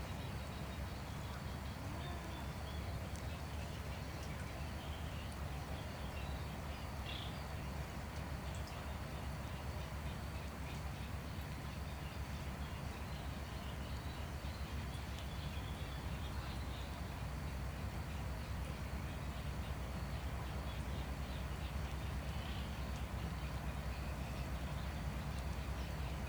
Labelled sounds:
Baillon's Crake (Zapornia pusilla)